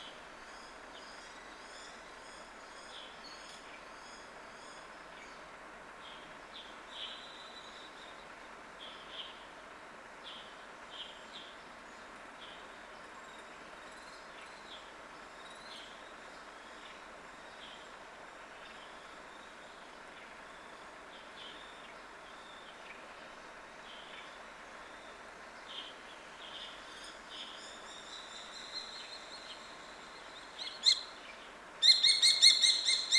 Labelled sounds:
Common Kestrel (Falco tinnunculus)
- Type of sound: call